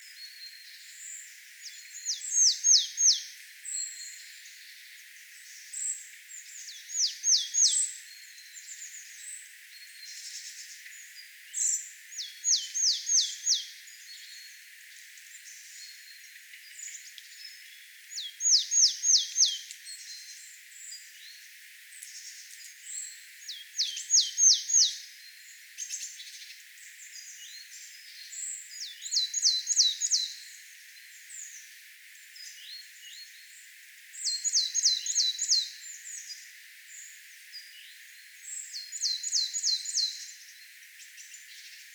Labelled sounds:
Marsh Tit (Poecile palustris)
- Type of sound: song
- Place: De Bilt, De Bilt, Utrecht, Netherlands
- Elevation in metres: 10
- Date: 2015-02-09 14:00